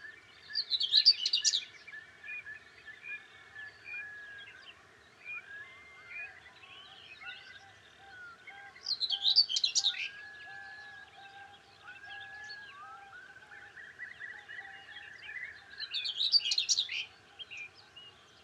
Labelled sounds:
Common Whitethroat (Curruca communis)
- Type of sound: song